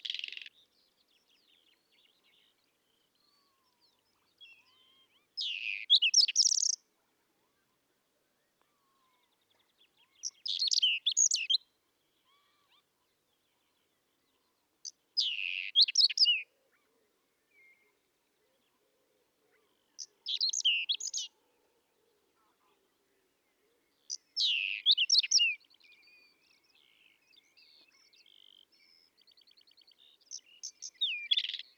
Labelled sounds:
Whinchat (Saxicola rubetra)
- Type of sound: song